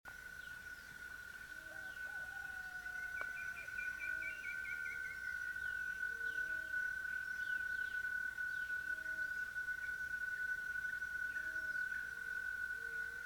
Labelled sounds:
Grey-headed Dove (Leptotila plumbeiceps)
- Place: Vereda Los Bohíos, Hacienda Tintiná, Cuenca río Tapias, Guadual y borde de cañada, Colombia
- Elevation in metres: 830
- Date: 2002-03-04